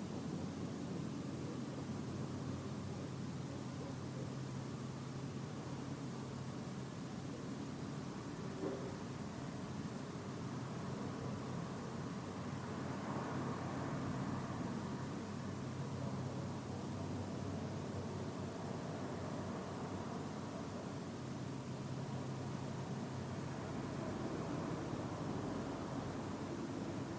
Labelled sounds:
Tawny Owl (Strix aluco)
- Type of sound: call